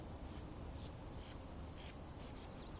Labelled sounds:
Sand Martin (Riparia riparia)
- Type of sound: call
- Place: Region Hannover (near Burgwedel), Niedersachsen, Germany
- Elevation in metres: 60
- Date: 2021-05-18 13:31
- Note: Tascam DR-05X - recoring not modified. Recorded at gravel mining site